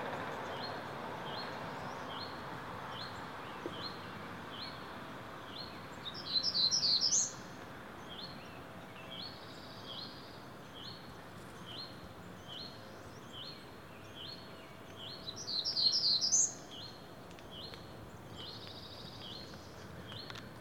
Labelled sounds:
Black-throated Grey Warbler (Setophaga nigrescens)
- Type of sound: song